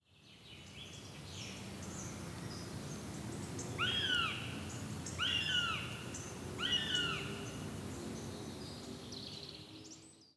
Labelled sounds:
Northern Goshawk (Accipiter gentilis)
- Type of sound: call, wailing call
- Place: Naturpark Stromberg-Heuchelberg, Baden-Württemberg, Germany
- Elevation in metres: 400
- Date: 2020-03-27 15:26
- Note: Unattended recording from frequently used forest track in mixed forest. High-pass filter 75 Hz 48 dB, 400 Hz 6 dB, Volume +10 dB. Equipment: Sony PCM-D100. Extract from XC555698. Not exact location due to conservation. Under the wings of Northern Goshawk - Goshawk calls